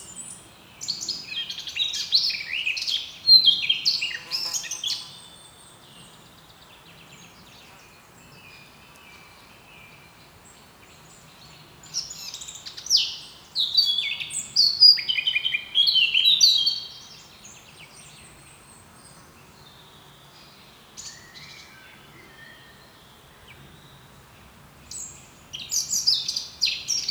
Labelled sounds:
Eurasian Blackcap (Sylvia atricapilla)
- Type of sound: song